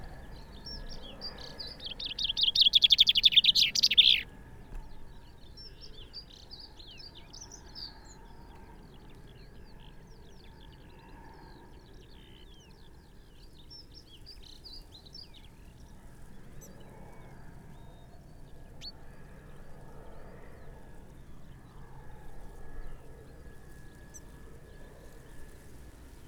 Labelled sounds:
Common Chaffinch (Fringilla coelebs)
- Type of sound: song
- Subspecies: coelebs
- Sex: male
- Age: adult
- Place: Ryedale District (near West Lutton), North Yorkshire, England, United Kingdom
- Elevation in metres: 90
- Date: 2022-04-22 06:06